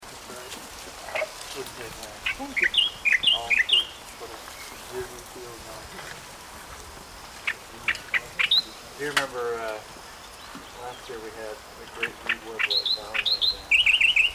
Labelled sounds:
Australian Reed Warbler (Acrocephalus australis)
- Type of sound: song
- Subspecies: sumbae
- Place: "Ambua Lodge" area, Southern Highlands Province, Papua New Guinea
- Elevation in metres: 1880
- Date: 1996-08-12
- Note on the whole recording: Talking. Reference: NG5: 9:20-10:40